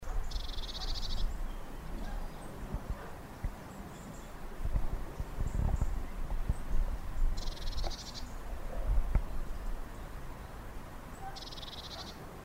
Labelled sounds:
Eurasian Blue Tit (Cyanistes caeruleus)
- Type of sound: call
- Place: Parque da paz (near Almada), Almada, Setúbal, Portugal
- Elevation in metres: 10
- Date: 2015-10-12 12:00